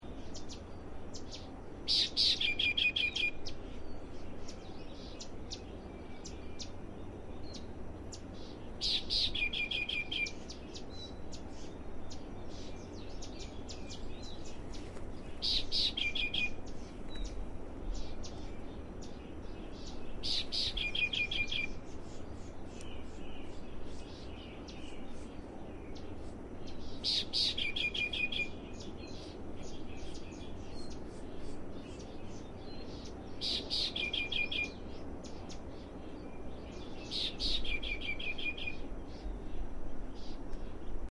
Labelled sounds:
Medium Ground Finch (Geospiza fortis)
- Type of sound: song
- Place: Camino a Bahia Tortuga, Puerto Ayora, Santa Cruz, Galapagos, Ecuador
- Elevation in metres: 15
- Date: 2011-04-03 06:33